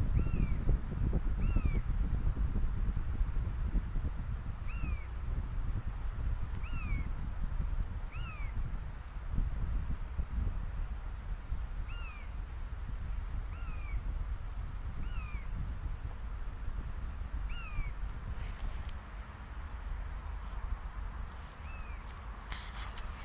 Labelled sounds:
Eurasian Jay (Garrulus glandarius)